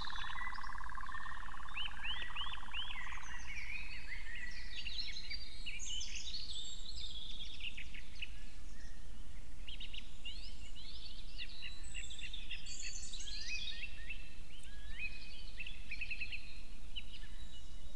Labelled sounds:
European Nightjar (Caprimulgus europaeus)